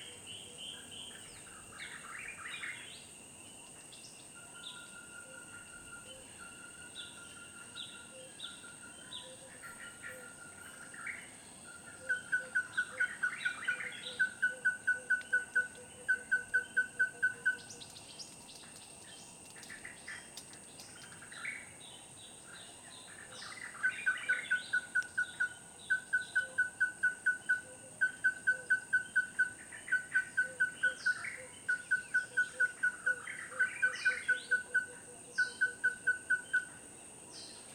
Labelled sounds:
Yellow-throated Tinkerbird (Pogoniulus subsulphureus)
- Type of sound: song